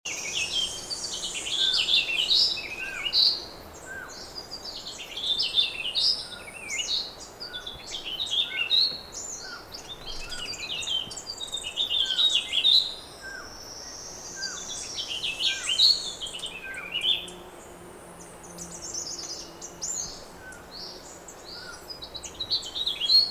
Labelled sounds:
Russet-crowned Warbler (Myiothlypis coronata)